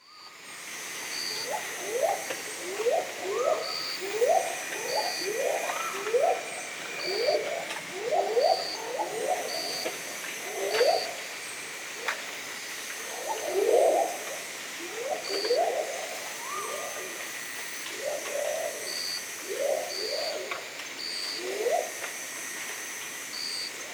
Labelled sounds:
Green Imperial Pigeon (Ducula aenea)
- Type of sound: call
- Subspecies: paulina
- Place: Sulawesi: Tangkoko lowlands, Indonesia
- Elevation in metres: 30
- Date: 2018-05-03 09:30